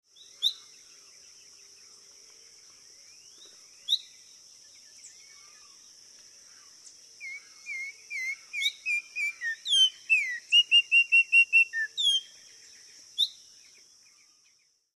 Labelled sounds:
Altamira Oriole (Icterus gularis)
- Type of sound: llamado y canto
- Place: Yucatan, Mexico
- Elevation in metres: 15
- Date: 2006-02-06 07:00